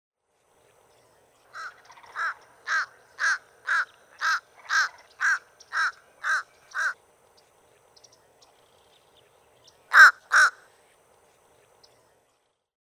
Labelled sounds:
Fish Crow (Corvus ossifragus)
- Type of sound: flight call
- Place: Viera Wetlands, Florida, United States
- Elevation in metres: 10
- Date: 2014-01-05 10:05
- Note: flying directly over my head, marsh habitat